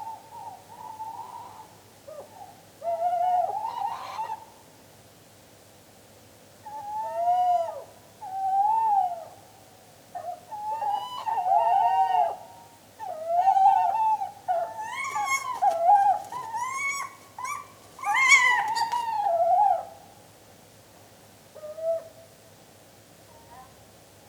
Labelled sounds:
Tawny Owl (Strix aluco)